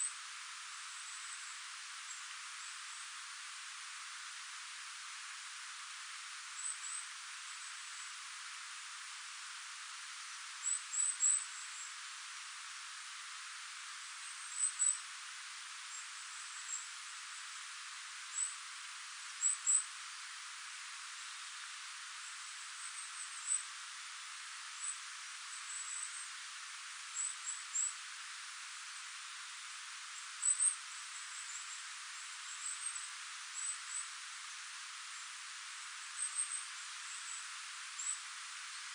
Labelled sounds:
Goldcrest (Regulus regulus)
- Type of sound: call